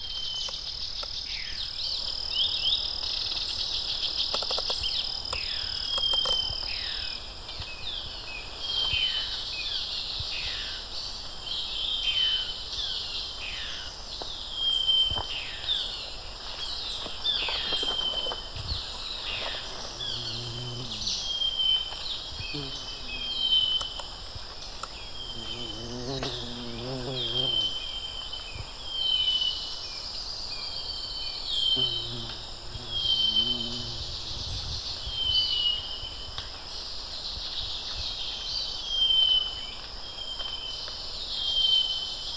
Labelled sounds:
Collared Gnatwren (Microbates collaris)
- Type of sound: song
- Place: Moises trail, Sao Gabriel da Cachoeira, Amazonas, Brazil
- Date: 2006-07-21 07:00
- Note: ID certainty 90%. (Archiv. tape 392 side B track 44 seq. A)